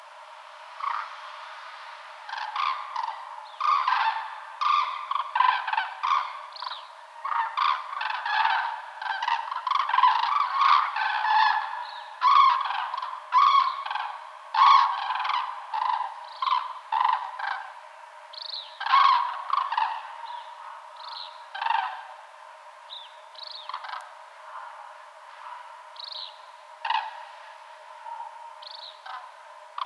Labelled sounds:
Common Crane (Grus grus)
- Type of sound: nocturnal flight call
- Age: adult, juvenile
- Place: Osona (near Prats de Lluçanès), Barcelona, Catalunya, Spain
- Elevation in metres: 700
- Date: 2022-03-01 21:53